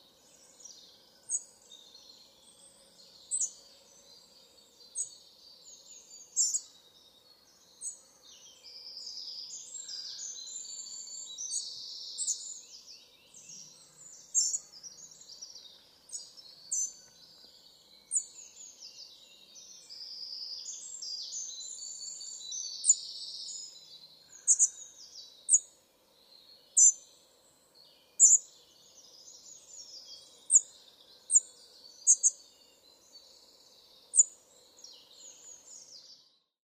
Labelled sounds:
Spotted Flycatcher (Muscicapa striata)
- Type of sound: song